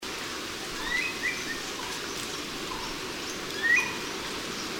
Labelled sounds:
Crested Serpent Eagle (Spilornis cheela)
- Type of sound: call
- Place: AM India shoolpaneshwar wild life sanctuary
- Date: 2012-03-09